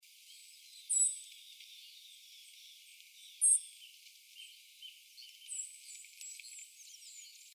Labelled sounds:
Rufous-crowned Sparrow (Aimophila ruficeps)
- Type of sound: call
- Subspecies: ruficeps
- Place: United States Pinnacles National Park, San Benito, California, United States
- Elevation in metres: 400
- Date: 2010-08-08 09:00